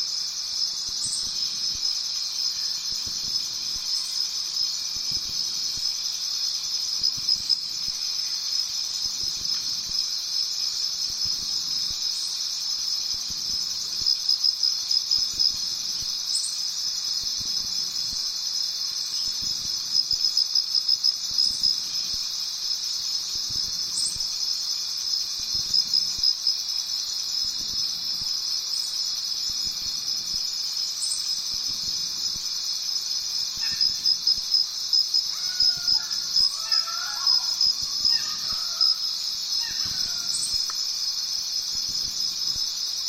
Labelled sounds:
New Guinea Scrubfowl (Megapodius decollatus)